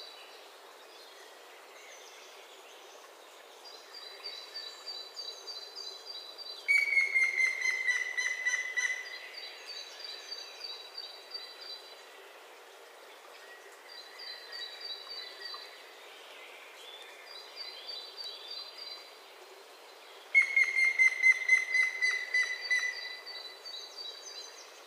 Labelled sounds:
Grey-headed Woodpecker (Picus canus)